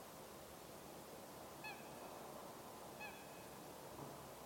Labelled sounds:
Eurasian Coot (Fulica atra)
- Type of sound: flight call, nocturnal flight call
- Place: Bidasoaldea (near Hondarribia), Gipuzkoa, Euskadi, Spain
- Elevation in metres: 10
- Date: 2021-05-02 23:00